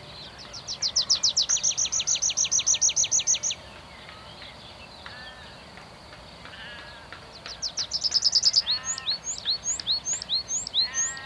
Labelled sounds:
Tree Pipit (Anthus trivialis)
- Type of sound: song